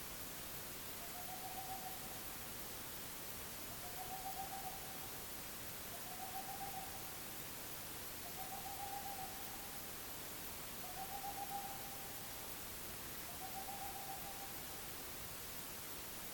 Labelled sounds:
Boreal Owl (Aegolius funereus)